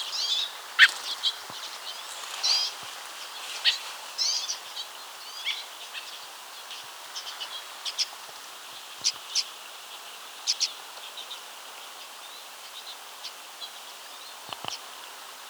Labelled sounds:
Common Redpoll (Acanthis flammea)
- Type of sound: call, flight call
- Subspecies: rostrata
- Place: Southern Region, Iceland
- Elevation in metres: 110
- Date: 2018-08-14 08:00